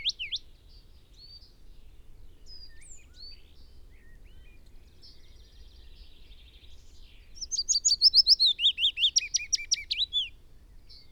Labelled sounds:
Willow Warbler (Phylloscopus trochilus)
- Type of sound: song